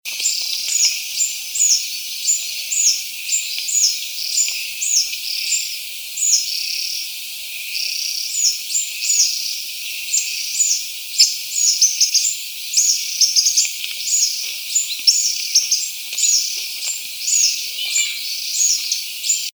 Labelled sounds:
Scale-throated Hermit (Phaethornis eurynome)
- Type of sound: song
- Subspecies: eurynome
- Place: Itatiaia, Itatiaia, Rio de Janeiro, Brazil
- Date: 2007-09-20